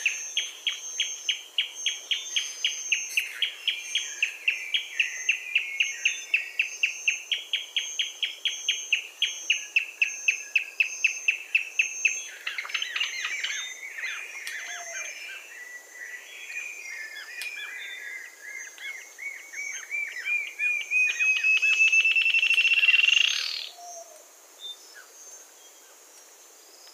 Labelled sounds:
Blue-necked Jacamar (Galbula cyanicollis)
- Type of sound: call, song
- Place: Cristalino Jungle Lodge, MT, Brazil
- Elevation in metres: 250
- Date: 2009-08-12 08:30
- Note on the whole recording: calls from a group of four birds